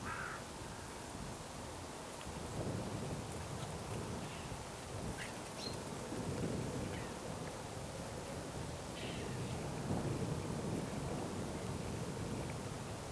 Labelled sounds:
Common Starling (Sturnus vulgaris)